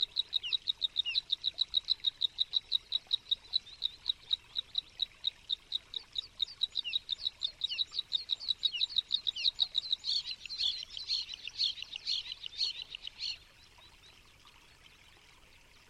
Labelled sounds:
Bluethroat (Luscinia svecica)
- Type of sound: song